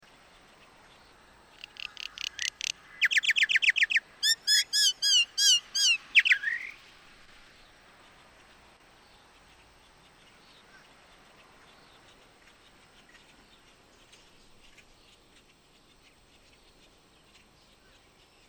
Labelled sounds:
Common Myna (Acridotheres tristis)
- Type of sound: song
- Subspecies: tristis
- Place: Kendall, Miami-Dade Co., Florida, United States
- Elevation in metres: 10
- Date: 2012-05-20 06:10
- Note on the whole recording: natural vocalization; song from one of a pair of birds singing from the pavement of an urban parking lot. These birds are part of the established south Florida population